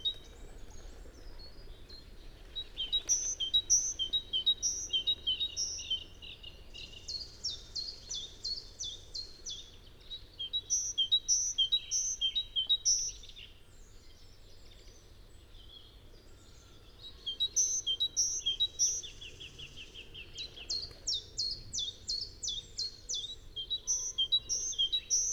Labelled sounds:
Great Tit (Parus major)
- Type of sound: song
- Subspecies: newtoni
- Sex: male
- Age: adult
- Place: Ryedale District (near West Lutton), North Yorkshire, England, United Kingdom
- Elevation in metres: 100
- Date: 2022-04-15 08:13
- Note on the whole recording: Great tit song ... not edited ... background noise